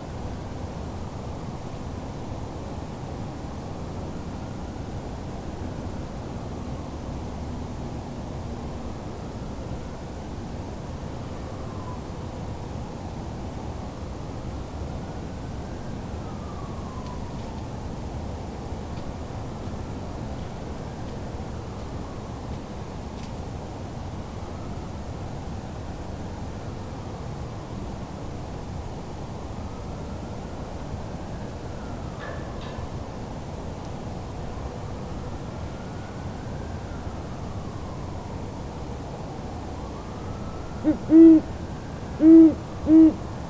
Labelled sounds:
Great Horned Owl (Bubo virginianus)
- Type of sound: call